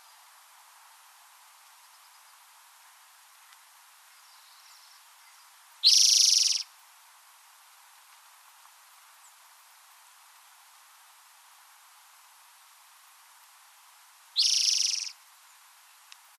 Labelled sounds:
Spotted Towhee (Pipilo maculatus)
- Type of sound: call